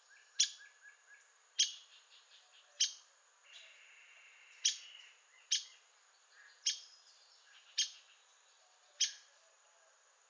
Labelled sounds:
Ladder-backed Woodpecker (Dryobates scalaris)
- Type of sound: call